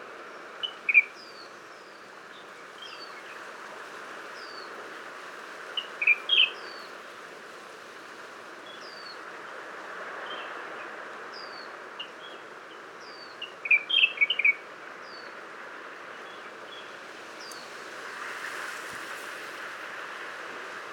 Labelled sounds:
Light-vented Bulbul (Pycnonotus sinensis)
- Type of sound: call, song
- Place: Dongyin Nursery, Taiwan
- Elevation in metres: 20
- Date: 2020-04-13 18:00